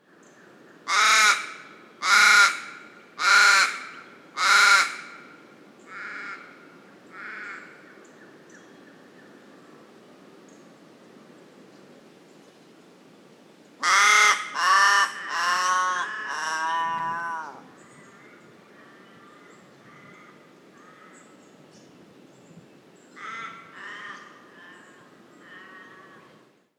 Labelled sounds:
Forest Raven (Corvus tasmanicus)
- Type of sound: call
- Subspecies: boreus
- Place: New England National Park, New South Wales, Australia
- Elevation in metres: 1400
- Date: 2016-07-19 07:30